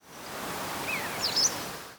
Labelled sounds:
Common Buzzard (Buteo buteo)
- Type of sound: flight call
- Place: Altura, Castro Marim, Faro, Portugal
- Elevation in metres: 30
- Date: 2019-11-13 17:09